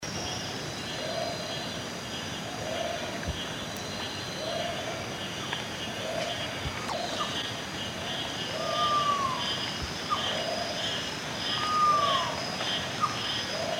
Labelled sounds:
Pavonine Quetzal (Pharomachrus pavoninus)
- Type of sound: song
- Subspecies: pavoninus
- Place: Pastaza: Churunalpi, 5 km N Canelos, Ecuador
- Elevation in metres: 600
- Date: 1996-09-11 17:15